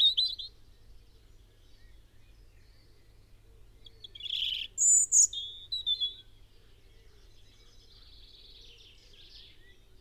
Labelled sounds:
European Robin (Erithacus rubecula)
- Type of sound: song